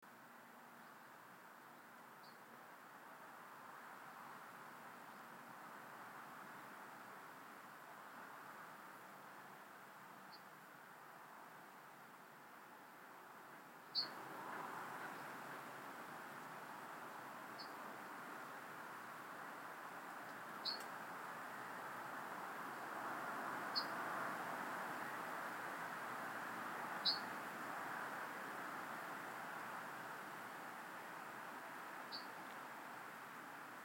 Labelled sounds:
Yellowhammer (Emberiza citrinella)
- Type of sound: call, flight call
- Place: Bobingen / Schwettinger -in Bayern, Germany
- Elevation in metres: 516
- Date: 2019-09-30